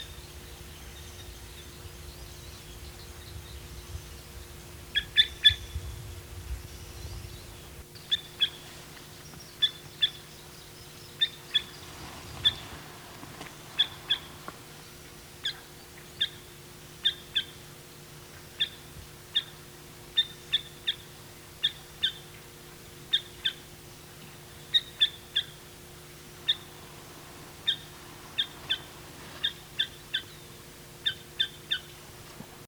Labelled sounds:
Zimmer's Tapaculo (Scytalopus zimmeri)
- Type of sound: call